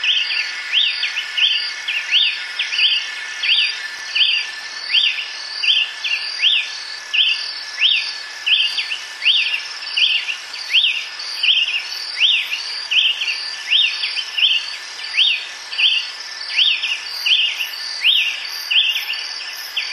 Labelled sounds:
Brazilian Tanager (Ramphocelus bresilia)